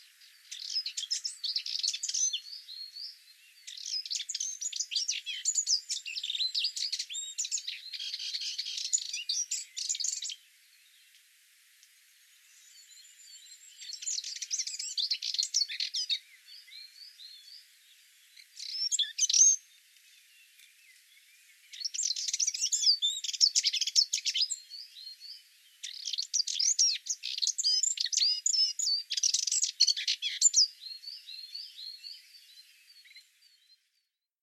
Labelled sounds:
Moltoni's Warbler (Curruca subalpina)
- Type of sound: song
- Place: Galéria, Haute-Corse, Corse, France
- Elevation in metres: 240
- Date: 2015-05-09 19:00